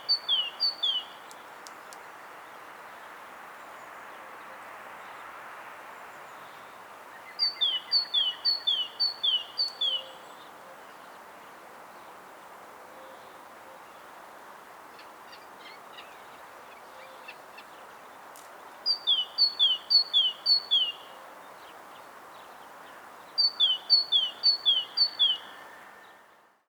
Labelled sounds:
Great Tit (Parus major)
- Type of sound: song